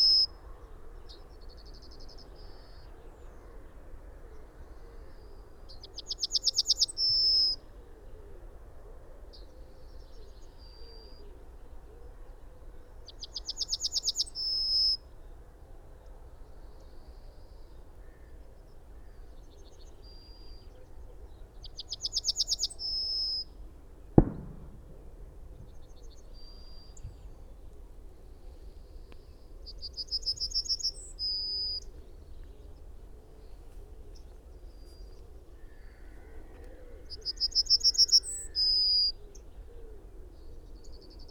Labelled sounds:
Yellowhammer (Emberiza citrinella)
- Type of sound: song